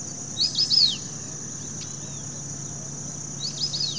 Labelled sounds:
White-faced Whistling Duck (Dendrocygna viduata)
- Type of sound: flight call
- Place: Tremembé, São Paulo, Brazil
- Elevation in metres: 550
- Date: 2019-01-16 08:30
- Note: Calls in flight from a small group